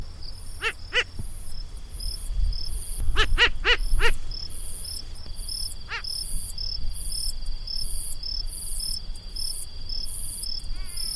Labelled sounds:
Short-eared Owl (Asio flammeus)
- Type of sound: song
- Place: Cristalina, Goiás., Brazil
- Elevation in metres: 990
- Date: 2010-03-22 10:15
- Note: Asio flammeus atacando quando aproximaos do seu ninho